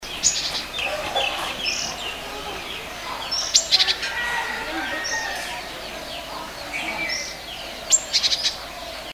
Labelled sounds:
Cinereous Tit (Parus cinereus)
- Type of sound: call
- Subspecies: vauriei
- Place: Golaghat, Assam, India
- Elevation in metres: 90
- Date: 2012-11-25 14:00
- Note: Two birds in open trees in the village same birds XC116468